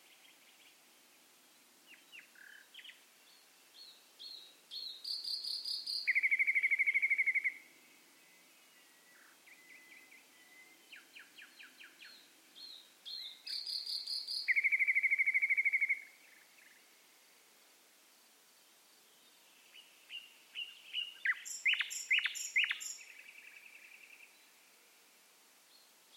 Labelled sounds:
Common Nightingale (Luscinia megarhynchos)
- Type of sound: song